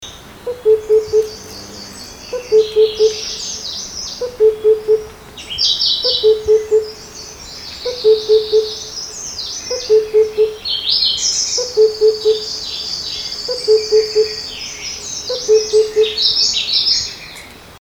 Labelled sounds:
Himalayan Cuckoo (Cuculus saturatus)
- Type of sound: song
- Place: Longcanggou, Yingjing, Sichuan, China
- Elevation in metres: 1500
- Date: 2013-05-26 16:43